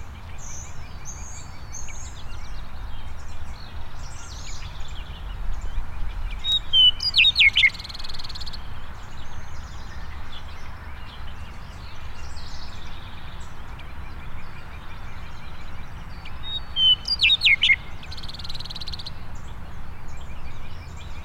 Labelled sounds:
Western Meadowlark (Sturnella neglecta)
- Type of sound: song